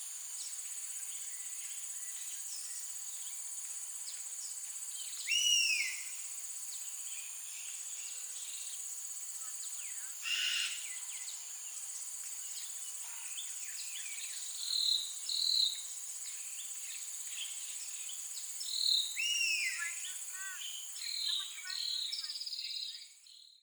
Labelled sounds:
Crested Honey Buzzard (Pernis ptilorhynchus)
- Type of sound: call